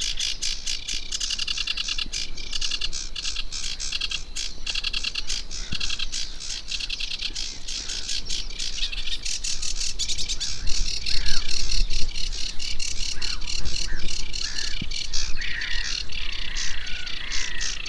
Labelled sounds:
Sedge Warbler (Acrocephalus schoenobaenus)
- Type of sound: song